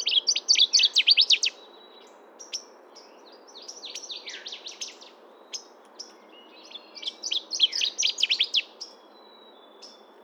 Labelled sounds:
Northern Waterthrush (Parkesia noveboracensis)